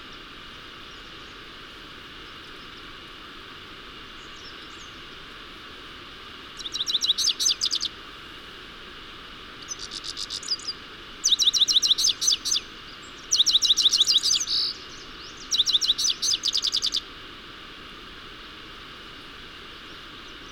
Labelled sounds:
European Goldfinch (Carduelis carduelis)